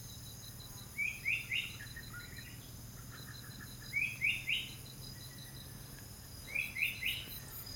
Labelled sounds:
Dusky Long-tailed Cuckoo (Cercococcyx mechowi)
- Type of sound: song
- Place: Kibale (near Bigodi), Kamwenge, Western Region, Uganda
- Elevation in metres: 1200
- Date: 2023-07-02 16:00